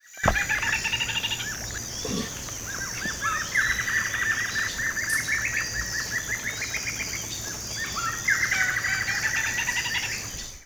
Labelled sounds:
Little Cuckoo (Coccycua minuta)
- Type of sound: song
- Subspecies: minuta
- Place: Peperpot plantation, Suriname
- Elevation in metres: 10
- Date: 2023-02-19 07:30